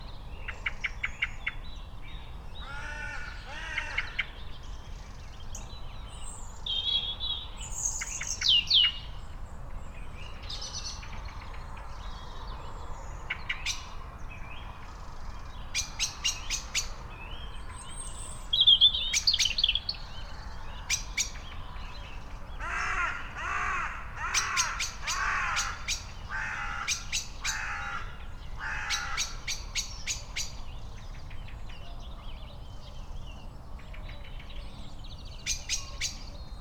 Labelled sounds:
Carrion Crow (Corvus corone)
- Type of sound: call
- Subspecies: corone
- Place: Ryedale District, (near Helperthorpe), North Yorkshire, England, United Kingdom
- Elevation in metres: 80
- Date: 2020-02-14 07:02